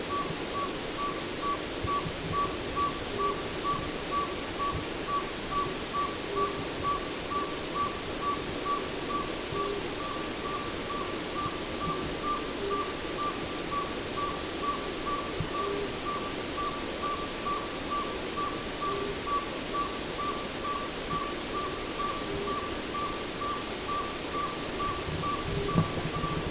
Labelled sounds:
Northern Saw-whet Owl (Aegolius acadicus)